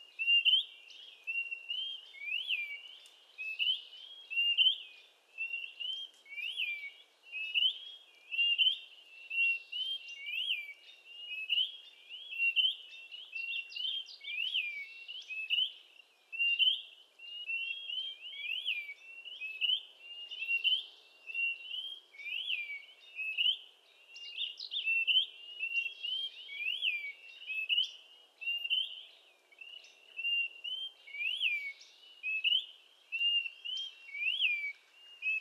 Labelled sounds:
Greater Pewee (Contopus pertinax)
- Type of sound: dawn song